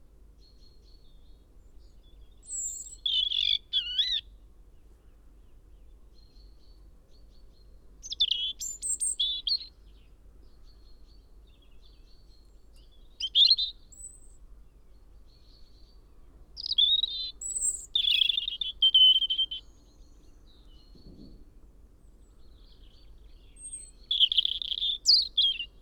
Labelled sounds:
European Robin (Erithacus rubecula)
- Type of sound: song